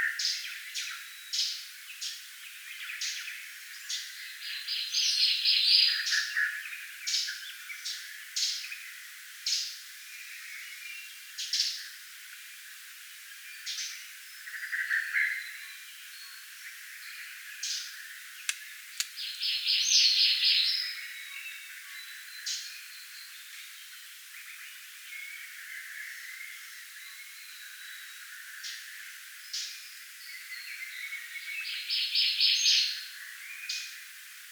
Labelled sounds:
Evergreen Forest Warbler (Bradypterus lopezi)
- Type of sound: call